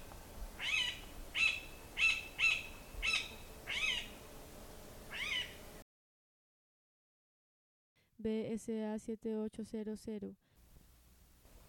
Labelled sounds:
Southern Mountain Cacique (Cacicus chrysonotus)